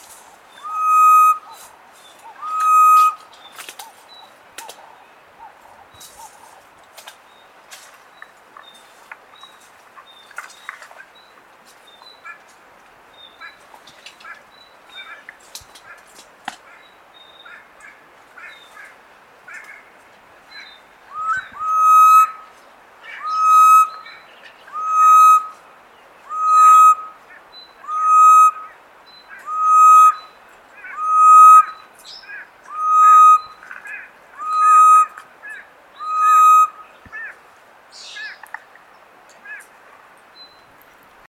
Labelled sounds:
Grey-headed Bushshrike (Malaconotus blanchoti)
- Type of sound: song